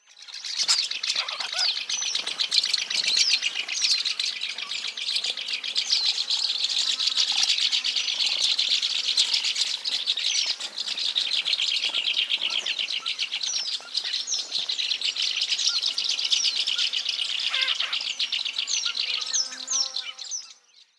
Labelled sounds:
Brown-headed Honeyeater (Melithreptus brevirostris)
- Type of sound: call
- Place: Gluepot, South Australia, Australia
- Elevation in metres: 70
- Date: 2016-08-31 07:30